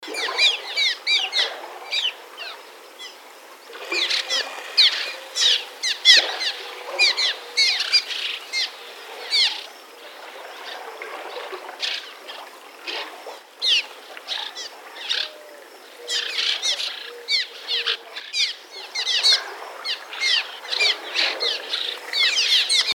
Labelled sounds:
American Cliff Swallow (Petrochelidon pyrrhonota)
- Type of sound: call
- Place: Red Lion SWA, Logan Co., Colorado, United States
- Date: 2007-05-24 13:10
- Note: from birds nesting under a bridge over a canal